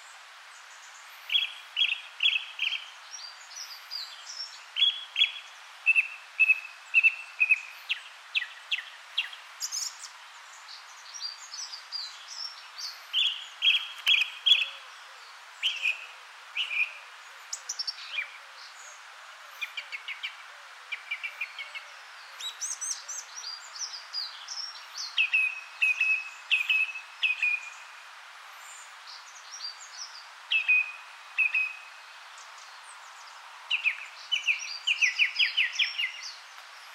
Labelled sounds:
Song Thrush (Turdus philomelos)
- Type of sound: song